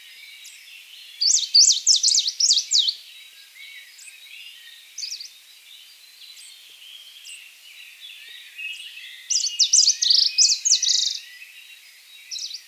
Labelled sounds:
Green Warbler (Phylloscopus nitidus)
- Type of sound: call, song
- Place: Ananuri, Mtskheta-Mtianeti, Georgia
- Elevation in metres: 900
- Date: 2019-06-01 05:30
- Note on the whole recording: up to 1:10 song of a single bird also giving two different calls: the typical two-sillable white wagtail-like call, but also a high-pitched "tsit" at 7-8 KHz, after 1:10 reciprocal song with another male without calls